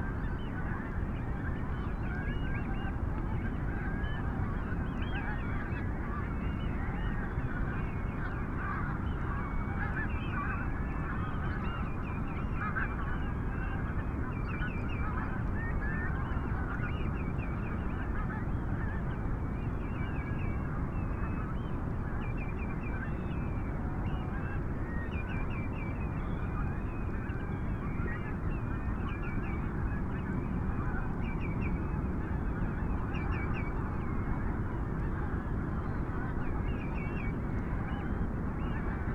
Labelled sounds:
Pink-footed Goose (Anser brachyrhynchus)